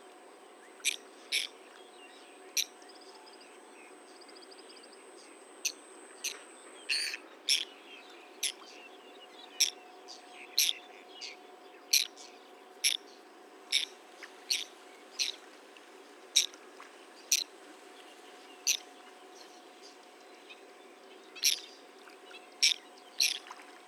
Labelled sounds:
Whiskered Tern (Chlidonias hybrida)
- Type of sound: flight call